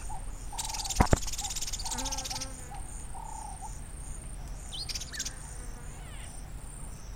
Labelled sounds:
Broad-tailed Paradise Whydah (Vidua obtusa)
- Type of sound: call
- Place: Manyoni, Singida, Tanzania
- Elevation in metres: 1400
- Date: 2014-08-29 16:50